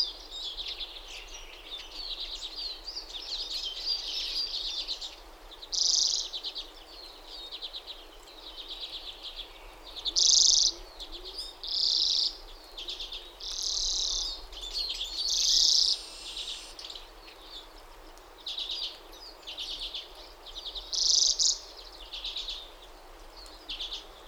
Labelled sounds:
Common Redpoll (Acanthis flammea)
- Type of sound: call